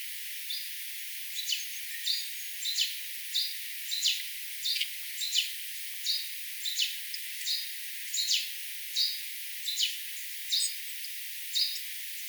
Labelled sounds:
Cetti's Warbler (Cettia cetti)
- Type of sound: call
- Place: Vijfhoek Diemen, Netherlands
- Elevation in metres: 0
- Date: 2019-11-10 08:00
- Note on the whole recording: bird sung as well